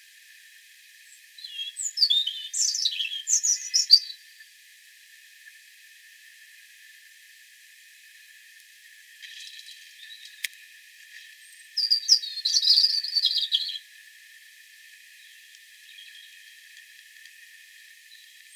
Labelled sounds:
European Robin (Erithacus rubecula)
- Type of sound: song